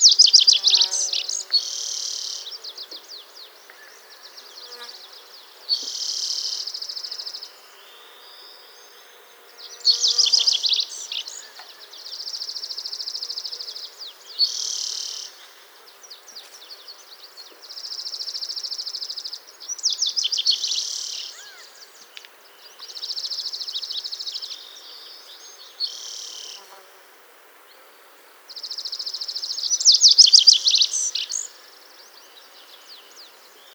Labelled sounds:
Lazuli Bunting (Passerina amoena)
- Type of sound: song